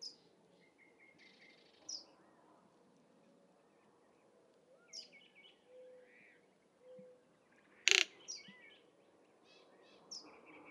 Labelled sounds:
Greater Roadrunner (Geococcyx californianus)
- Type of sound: bill rattle